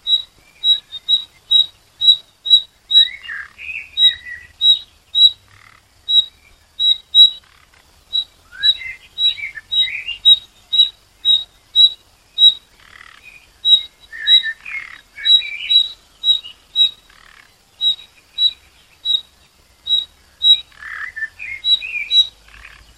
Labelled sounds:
Common Nightingale (Luscinia megarhynchos)
- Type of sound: call